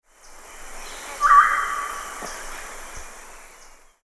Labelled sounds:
Black-capped Tinamou (Crypturellus atrocapillus)
- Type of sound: canto
- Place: Ramal do Noca, Brazil
- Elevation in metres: 200
- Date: 2018-07-16 10:55